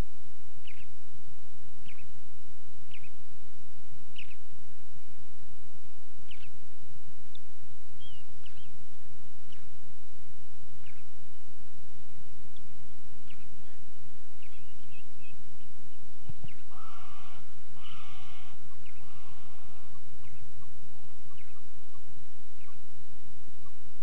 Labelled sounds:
Little Ringed Plover (Charadrius dubius)
- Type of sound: nocturnal flight call